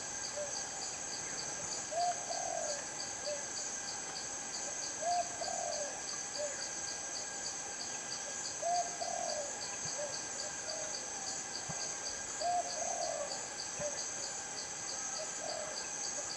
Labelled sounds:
Spotted Dove (Spilopelia chinensis)
- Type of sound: song